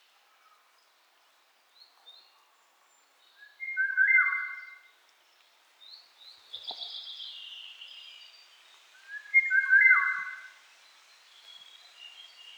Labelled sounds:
Eurasian Golden Oriole (Oriolus oriolus)
- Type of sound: call, duet, song
- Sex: female, male
- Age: adult
- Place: Diepsterbos, Zomerhuisbos, Lauwersmeer, Netherlands
- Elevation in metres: 0
- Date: 2020-05-16 09:48
- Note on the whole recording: Duet of a seemingly paired couple. Adult male and adult female. Female interacting with male by responding 20 times with a squalling "skwéééééér" call. Some examples: 01:37, 02:36, 03:53, 04:00, 04:05, 04:12, 04:23 and 05:18. There was no stress, alarm or any threat. The male sang and the female responded infrequently. PS: males can give this squalling call sound too. It was a pretty windy day, 4Bft. So the russling of the leafs is audible.. Some parts are cut out because of too much wind.. so noise reduction took place afterwards too